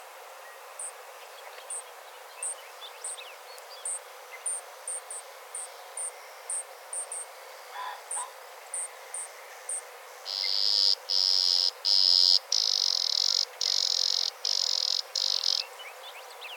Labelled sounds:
Clay-colored Sparrow (Spizella pallida)